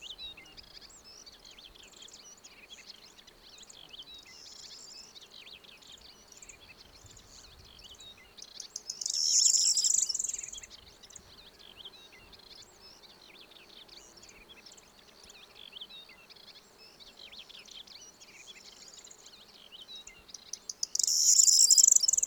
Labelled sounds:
Corn Bunting (Emberiza calandra)
- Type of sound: song